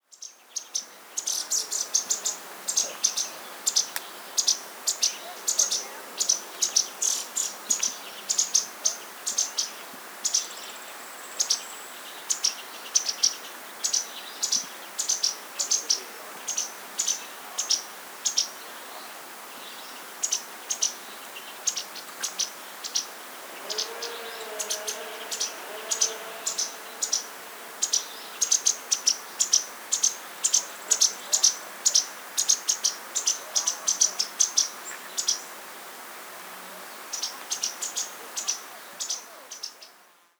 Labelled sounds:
Myrtle Warbler (Setophaga coronata)
- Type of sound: call
- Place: Trapper Creek, Matanuska-Susitna, Alaska, United States
- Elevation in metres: 240
- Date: 2023-08-05 11:00